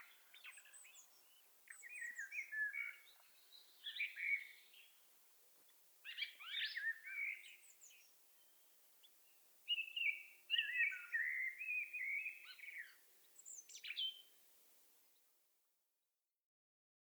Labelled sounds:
Common Blackbird (Turdus merula)
- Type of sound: song